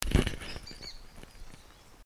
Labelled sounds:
Rusty-headed Spinetail (Synallaxis fuscorufa)
- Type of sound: call
- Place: RNA El Dorado, Sierra de Santa Marta, Magdalena, Colombia
- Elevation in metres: 1800